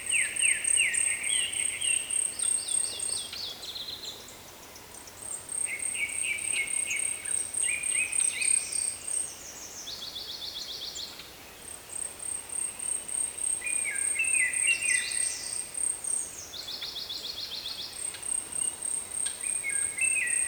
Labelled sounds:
Asian Stubtail (Urosphena squameiceps)
- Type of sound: song